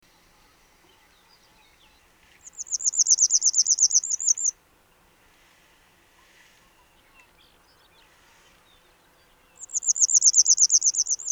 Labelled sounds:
Eastern Yellow Wagtail (Motacilla tschutschensis)
- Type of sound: call, song
- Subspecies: tschutschensis
- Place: Safety Sound, Nome Census Area, Alaska, United States
- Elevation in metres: 0
- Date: 2013-06-05 00:18
- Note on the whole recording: natural vocalizations; a few songs in flight, and then many while perched, and a few calls from a bird holding a territory around a small patch of willows and a large pile of scrap wood surrounded by wet tundra